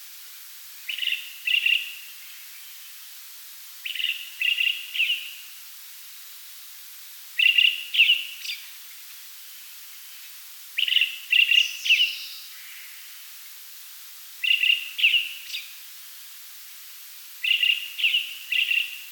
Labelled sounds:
Brown-headed Thrush (Turdus chrysolaus)
- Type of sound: song